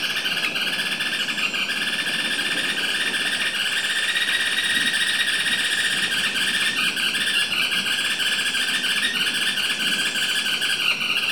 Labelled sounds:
Plain-brown Woodcreeper (Dendrocincla fuliginosa)
- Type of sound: song
- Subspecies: ridgwayi
- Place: Milpe Garden, Ecuador
- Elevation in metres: 400
- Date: 2017-10-31 16:30